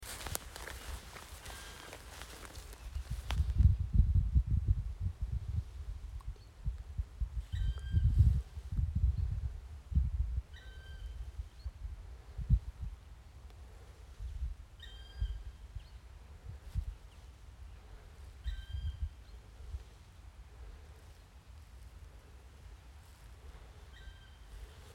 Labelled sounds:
Black Woodpecker (Dryocopus martius)
- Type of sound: call
- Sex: male
- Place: Borgo San Giacomo (near Acqualunga), Provincia di Brescia, Lombardia, Italy
- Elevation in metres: 70
- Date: 2022-11-17 13:00